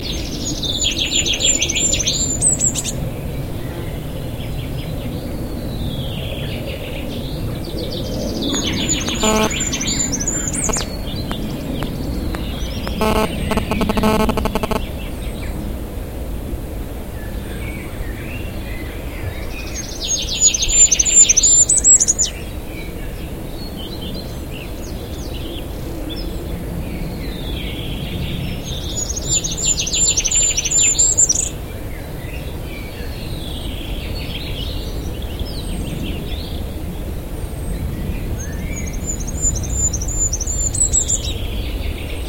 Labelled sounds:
Goldcrest (Regulus regulus)
- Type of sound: song
- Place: Kijfhoek, Meijendel, Zuid-Holland, Netherlands
- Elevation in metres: 0
- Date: 2012-05-20 10:30
- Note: annoying static!